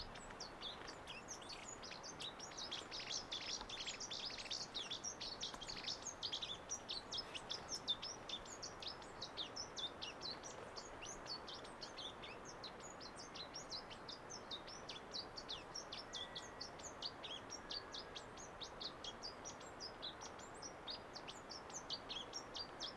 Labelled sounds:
Plushcap (Catamblyrhynchus diadema)
- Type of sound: song, subsong
- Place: Corani pipeline road, Chapare, Cochabamba Department, Bolivia
- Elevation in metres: 3200
- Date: 2021-04-06 07:51
- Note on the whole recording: several birds in a feeding party